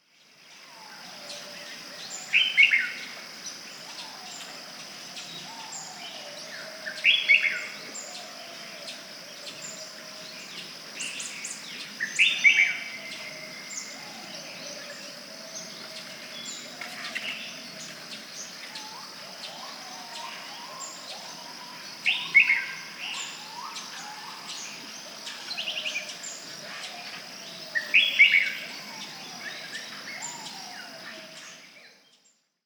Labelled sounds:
Red-whiskered Bulbul (Pycnonotus jocosus)
- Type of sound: song
- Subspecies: pattani
- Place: Thikhong Substation, Thung Yai Naresuan Wildlife Sanctuary, Thailand
- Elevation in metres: 800
- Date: 2017-12-09 07:30